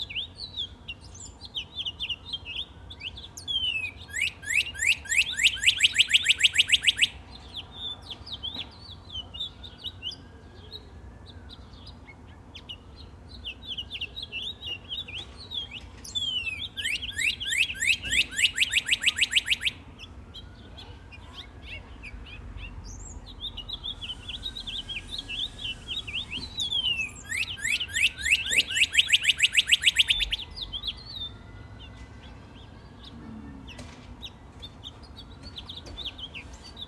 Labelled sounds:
Northern Cardinal (Cardinalis cardinalis)
- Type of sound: song